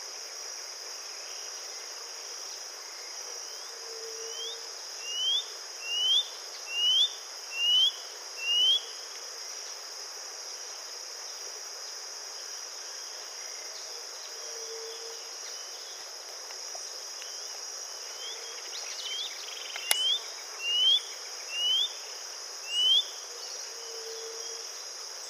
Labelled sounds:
White-bellied Seedeater (Sporophila leucoptera)
- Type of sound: song